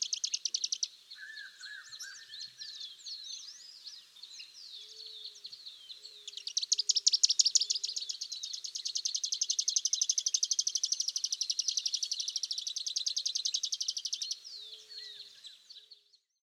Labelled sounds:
White-bellied Tyrannulet (Serpophaga munda)
- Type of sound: song